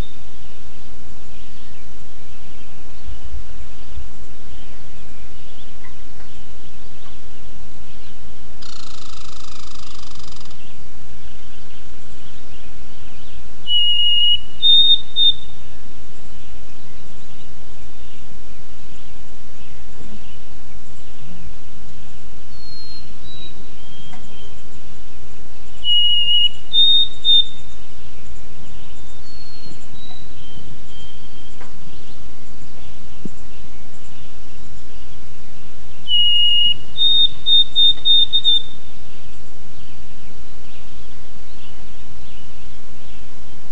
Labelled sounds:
White-throated Sparrow (Zonotrichia albicollis)